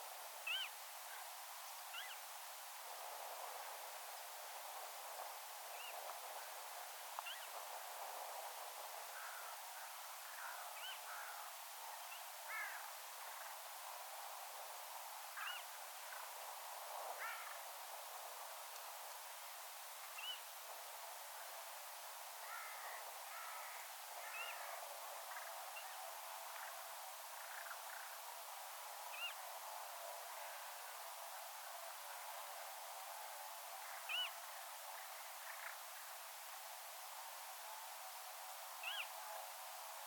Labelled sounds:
Western Marsh Harrier (Circus aeruginosus)
- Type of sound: flight call
- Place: Marennes-Hiers-Brouage, Charente-Maritime, Nouvelle-Aquitaine, France
- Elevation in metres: 0
- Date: 2021-03-06 13:00